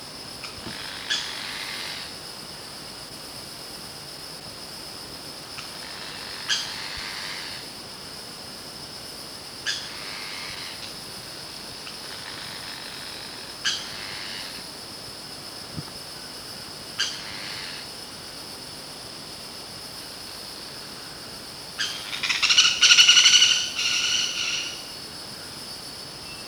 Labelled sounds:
Whitehead's Broadbill (Calyptomena whiteheadi)
- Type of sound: flight call, song
- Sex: male
- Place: Mount Kinabalu, Mempening Trail, Sabah, Borneo, Malaysia
- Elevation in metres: 1500
- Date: 1982-11-19 12:50
- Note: 3 males together, in tall forest on Bukit Burong at 1500m. Cackling call when flying away